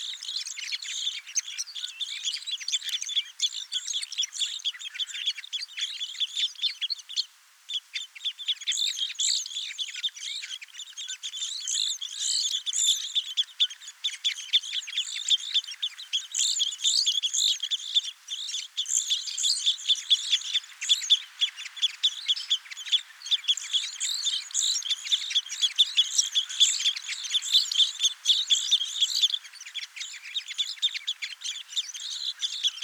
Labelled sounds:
Parrot Crossbill (Loxia pytyopsittacus)